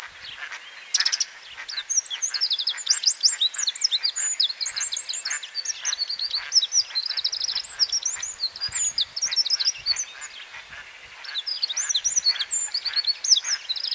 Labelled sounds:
Eurasian Wren (Troglodytes troglodytes)
- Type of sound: song, plastic song
- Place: Tychy, Tychy, śląskie, Poland
- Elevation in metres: 260
- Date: 2019-03-10 06:30